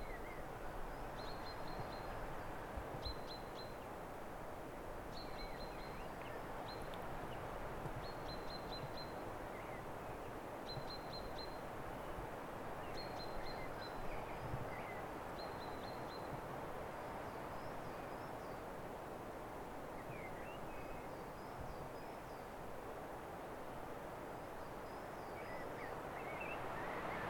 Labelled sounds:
Common Blackbird (Turdus merula)